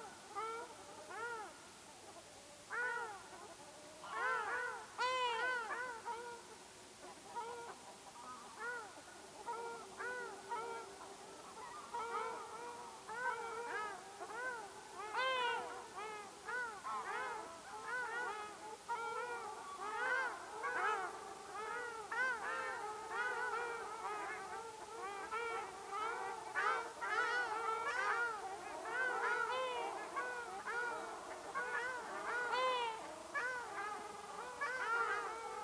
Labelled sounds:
Ruddy Shelduck (Tadorna ferruginea)
- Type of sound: call